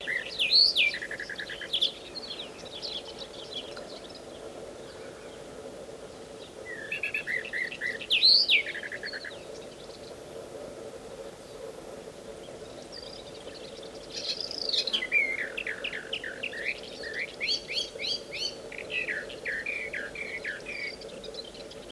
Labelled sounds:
Eastern Orphean Warbler (Curruca crassirostris)
- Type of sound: call
- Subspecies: crassirostris
- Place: Mt.Kourkouli, Kerkira, Ionian Islands, Peloponnisos Dytiki Ellada ke Ionio, Greece
- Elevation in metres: 240
- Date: 2016-06-14 09:30